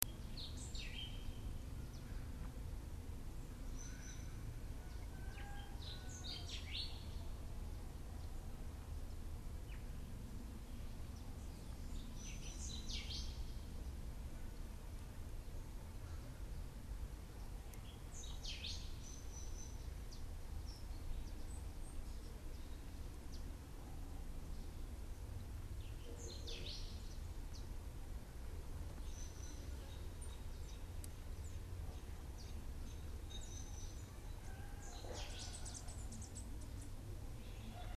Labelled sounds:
Golden-billed Saltator (Saltator aurantiirostris)
- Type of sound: song
- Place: Urubamba, Cuzco, Peru
- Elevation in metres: 2885